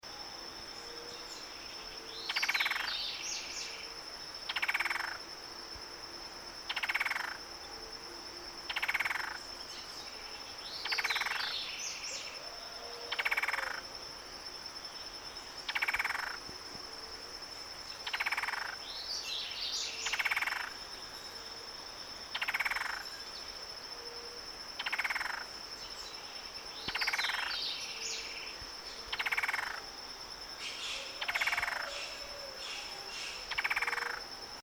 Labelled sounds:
Slaty Spinetail (Synallaxis brachyura)
- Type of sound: song
- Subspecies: brachyura
- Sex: male
- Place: Finca la Magnolia, El Toumo, Ibagué, Tolima, Colombia
- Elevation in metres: 1000
- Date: 2019-05-12 06:30